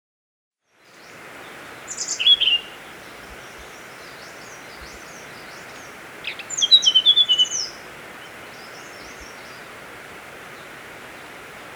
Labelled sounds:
Blue-throated Blue Flycatcher (Cyornis rubeculoides)
- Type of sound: song
- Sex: male
- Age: adult
- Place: Mangde Chu River bridge, near Wangdinong camp, Trongsa, Bhutan
- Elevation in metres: 700
- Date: 1994-05-07 11:30
- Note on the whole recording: I believe that cuts 1&2 were natural but the third may have been after a playback